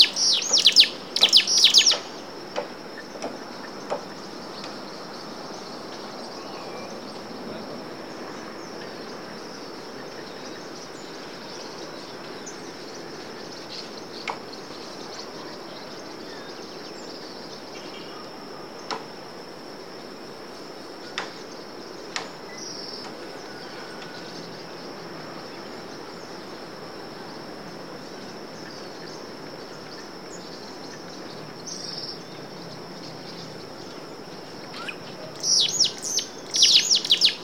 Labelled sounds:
Scrub Blackbird (Dives warczewiczi)
- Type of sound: song
- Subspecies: warczewiczi
- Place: Manabí: 1 km N Río Ayampe, Ecuador
- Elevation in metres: 10
- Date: 2017-11-15 16:30
- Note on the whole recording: Pair of birds vocalizing from low wires, then flying away